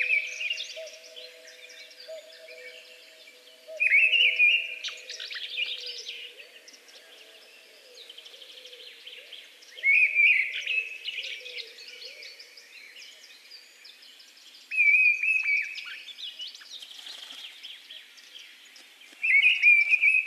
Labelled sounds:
Mistle Thrush (Turdus viscivorus)
- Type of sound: song